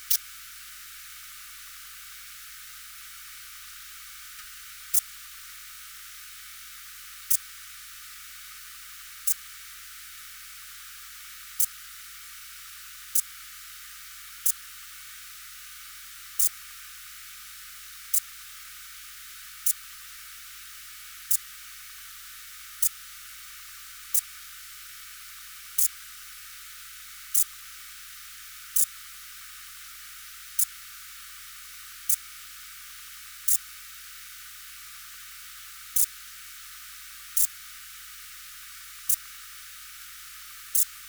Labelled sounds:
Maquis Bush-cricket (Rhacocleis silvestrii)
- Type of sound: calling song